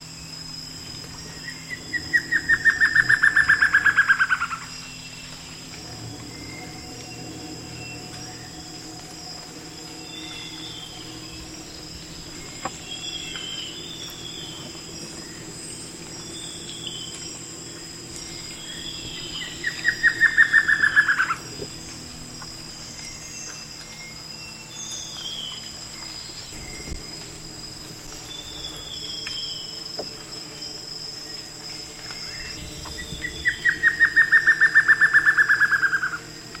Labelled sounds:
Scarlet-rumped Trogon (Harpactes duvaucelii)
- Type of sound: song
- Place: Menanggol tributary, Lower Kinabatangan River, Sabah, Borneo, Malaysia
- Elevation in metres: 10
- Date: 2013-08-21 08:00